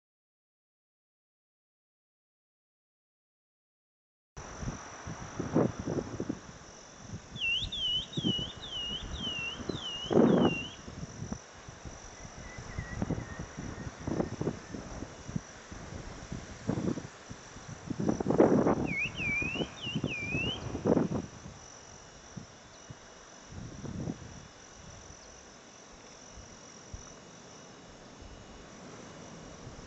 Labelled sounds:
Rufous-browed Peppershrike (Cyclarhis gujanensis)
- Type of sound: call
- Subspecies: ochrocephala
- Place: near Minas, Lavalleja, Uruguay
- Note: Excuse me for the noises,but I think it is a good call,better than it's song.-